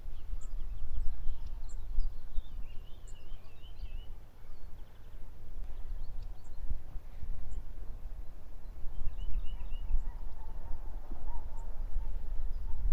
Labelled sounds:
Long-tailed Tit (Aegithalos caudatus)
- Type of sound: call